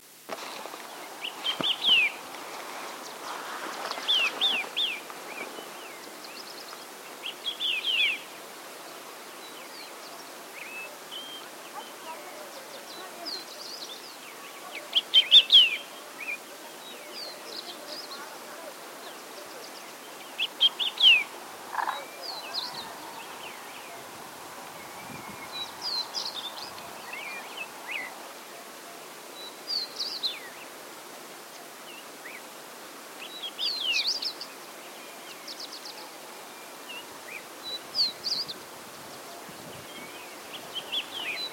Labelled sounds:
Brown-cheeked Laughingthrush (Trochalopteron henrici)
- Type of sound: song
- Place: 1 hour from Lhasa, China
- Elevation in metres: 1
- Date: 2005-06-24
- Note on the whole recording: Previously published on AVoCet as AV5147. Certainty: 100%. ID determined by: not specifically indicated; recordist normally sees birds recorded and indicates if any question; very similar to XC 23933. GPS: Google Earth. Habitat: steep, scrub-covered but heavily grazed slopes